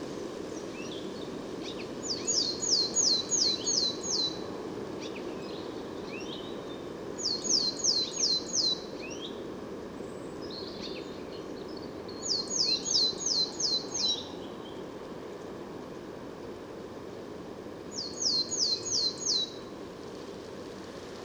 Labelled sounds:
Willow Tit (Poecile montanus)
- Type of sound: song
- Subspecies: kleinschmidti
- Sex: male
- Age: adult
- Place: Loch Ken, Dumfries and Galloway, Scotland, United Kingdom
- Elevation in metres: 60
- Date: 2024-03-04 14:27
- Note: Song of a male of a resident pair